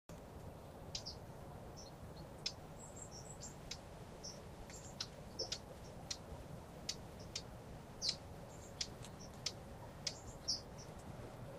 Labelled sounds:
Lesser Whitethroat (Curruca curruca)
- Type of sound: call
- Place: Dahme-Spreewald (near Heidesee), Brandenburg, Germany
- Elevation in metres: 40
- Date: 2015-08-20 07:45